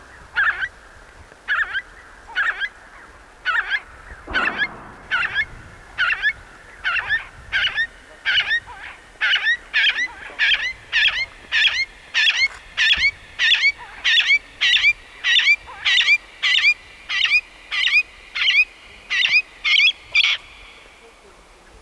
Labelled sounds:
Szechenyi's Monal-Partridge (Tetraophasis szechenyii)
- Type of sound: song
- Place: Qinghai; near Yushu, China
- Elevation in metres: 4700
- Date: 2013-06-13 07:00